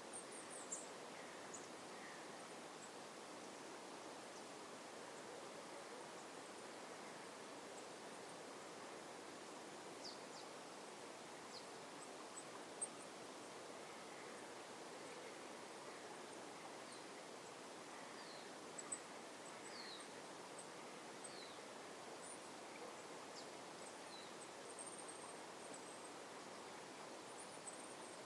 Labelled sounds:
Marsh Tit (Poecile palustris)